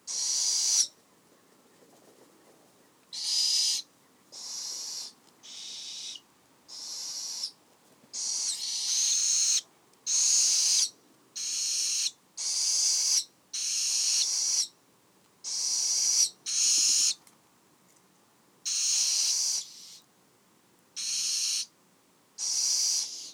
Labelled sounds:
Little Owl (Athene noctua)
- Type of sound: begging call